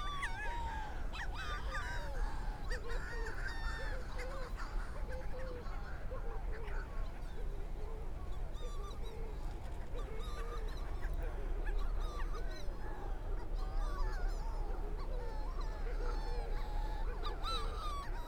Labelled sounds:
Manx Shearwater (Puffinus puffinus)
- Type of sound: call